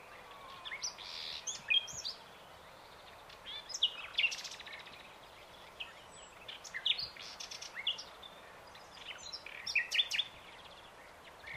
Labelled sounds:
Common Nightingale (Luscinia megarhynchos)
- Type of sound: song